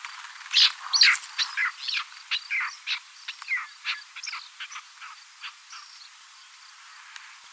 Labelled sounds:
Red-legged Partridge (Alectoris rufa)
- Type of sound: alarm call, flight call
- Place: Hoya de Huesca/Plana de Uesca (near Nueno), Huesca, Aragon, Spain
- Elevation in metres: 950
- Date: 2014-06-20 09:00